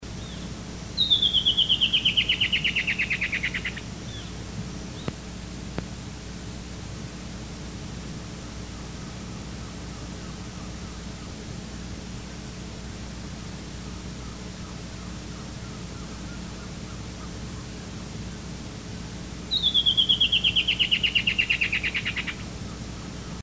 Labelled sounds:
White-bellied Antbird (Myrmeciza longipes)
- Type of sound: song
- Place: left bank of the Amazon River, Prainha, Pará state, Brazil
- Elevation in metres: 70
- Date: 2008-12-13 9:20
- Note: response to playback, male individual